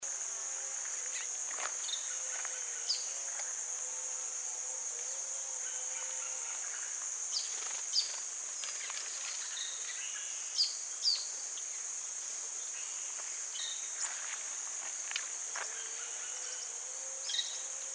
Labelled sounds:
Black-billed Seed Finch (Sporophila atrirostris)
- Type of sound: call, song
- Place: Rioja, San Martin, Peru
- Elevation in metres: 800
- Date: 2013-06-27 01:30
- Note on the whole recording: Calls and a song from two males and a female that were actively chasing in grassy marsh with some scattered trees amid rice paddies and Mauritia palms